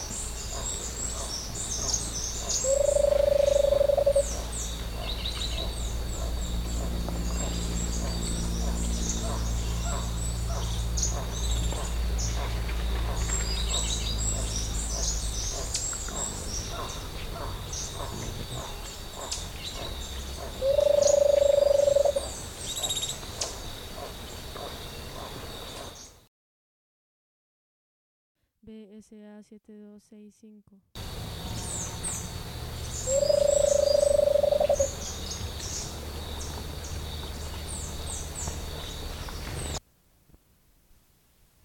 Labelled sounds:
Red-headed Barbet (Eubucco bourcierii)